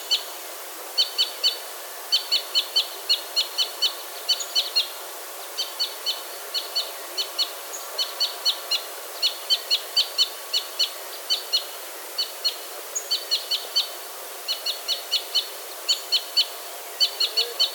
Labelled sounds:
Red Crossbill (Loxia curvirostra)
- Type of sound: call